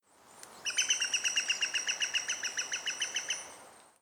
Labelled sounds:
Iberian Green Woodpecker (Picus sharpei)
- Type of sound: call
- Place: Puilaurens, Aude, Occitanie, France
- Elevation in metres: 850
- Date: 2021-01-16 13:20